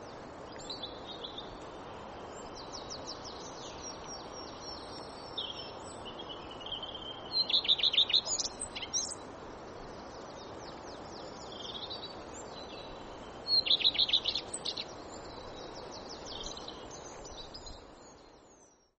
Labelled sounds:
Common Redstart (Phoenicurus phoenicurus)
- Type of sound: song